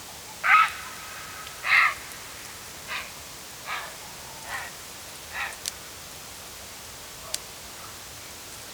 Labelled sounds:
Grey Heron (Ardea cinerea)
- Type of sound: flight call, nocturnal flight call
- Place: Kabansky District, Buryatiya Republits, Russian Federation
- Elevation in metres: 460
- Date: 2019-06-22 00:00